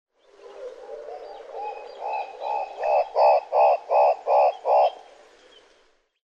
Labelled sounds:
Guinea Turaco (Tauraco persa)